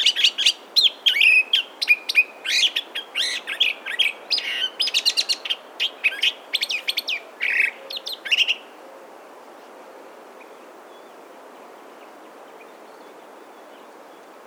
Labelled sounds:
Curve-billed Thrasher (Toxostoma curvirostre)
- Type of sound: song